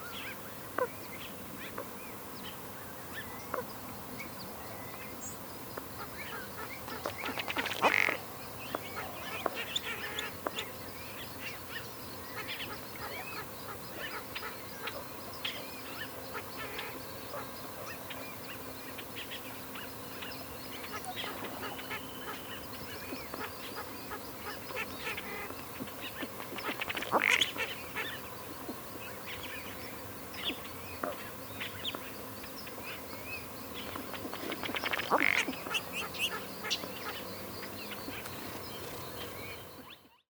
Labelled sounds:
Ruddy Duck (Oxyura jamaicensis)